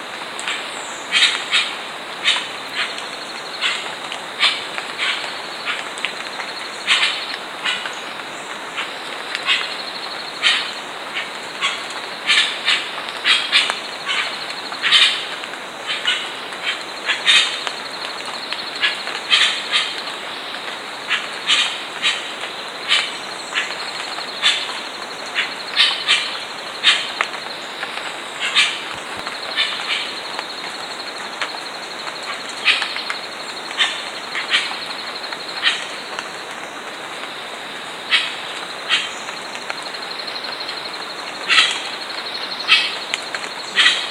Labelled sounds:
Grey-winged Trumpeter (Psophia crepitans)
- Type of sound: alarm call